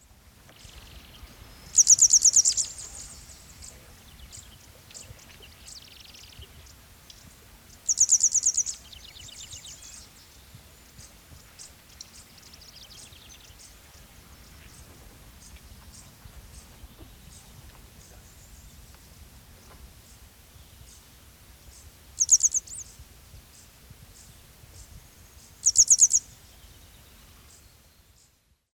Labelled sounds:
Rusty Flowerpiercer (Diglossa sittoides)
- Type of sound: song